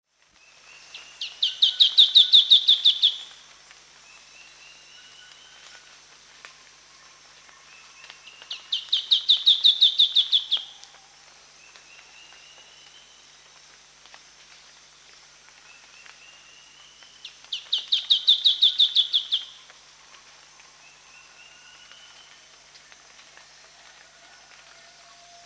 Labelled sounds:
Scaly-crowned Babbler (Malacopteron cinereum)
- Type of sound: song
- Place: Danum Valley, Sabah, Borneo, Malaysia
- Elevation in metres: 240